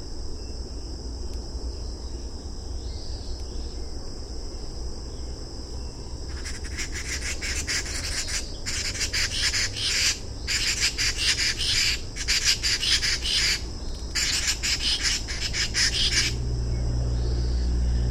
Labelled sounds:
Band-backed Wren (Campylorhynchus zonatus)
- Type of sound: song